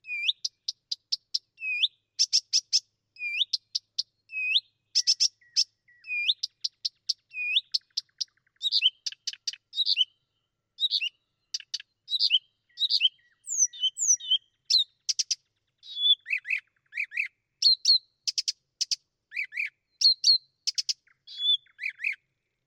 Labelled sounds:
Blyth's Reed Warbler (Acrocephalus dumetorum)
- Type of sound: song